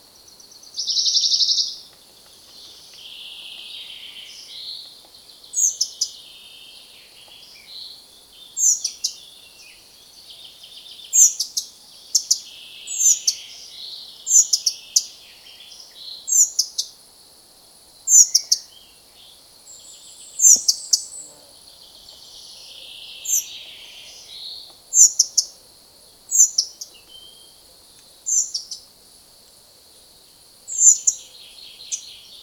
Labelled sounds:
Spotted Flycatcher (Muscicapa striata)
- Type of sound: alarm call